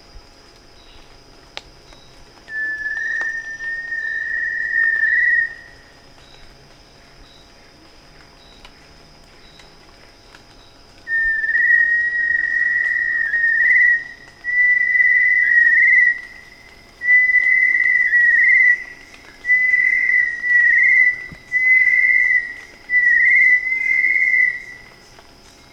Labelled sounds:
Little Tinamou (Crypturellus soui)
- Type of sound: song